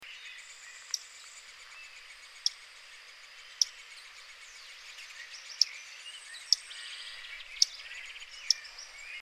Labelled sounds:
Common Tody-Flycatcher (Todirostrum cinereum)
- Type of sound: call
- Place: Puntarenas, Costa Rica
- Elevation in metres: 1400
- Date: 2013-05-28 06:45